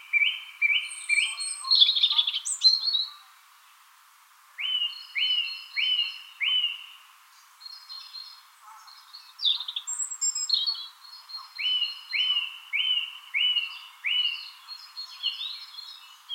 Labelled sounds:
Song Thrush (Turdus philomelos)
- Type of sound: song